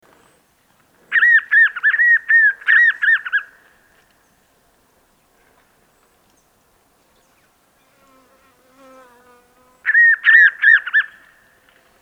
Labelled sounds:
Chaco Puffbird (Nystalus striatipectus)
- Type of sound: song
- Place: Rio Mizque canyon mouth, W Saipina, Santa Cruz, Bolivia
- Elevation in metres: 1400
- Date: 2013-08-17 10:10